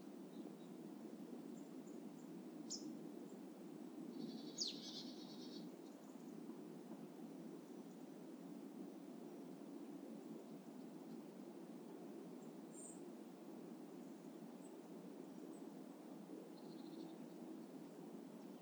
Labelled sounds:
Marsh Tit (Poecile palustris)
- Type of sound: call